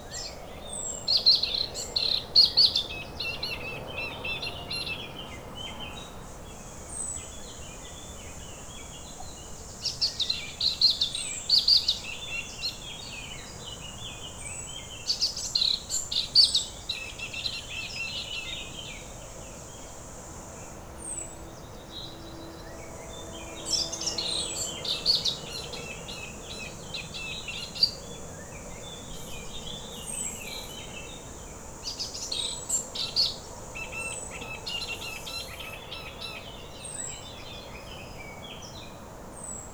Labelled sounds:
Eurasian Blackcap (Sylvia atricapilla)
- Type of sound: aberrant, song
- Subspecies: atricapilla
- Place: Balatonőszöd, Balatonföldvári, Somogy County, Hungary
- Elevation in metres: 140
- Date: 2013-06-21 09:30